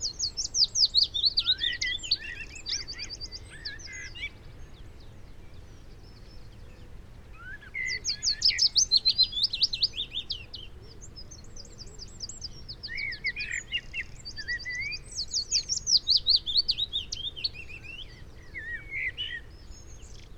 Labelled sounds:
Willow Warbler (Phylloscopus trochilus)
- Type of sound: song